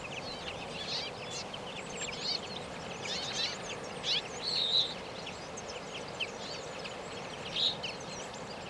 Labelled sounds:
Brambling (Fringilla montifringilla)
- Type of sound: flight call
- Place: Carolles, Manche, Normandie, France
- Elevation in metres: 40
- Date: 2021-10-24 09:00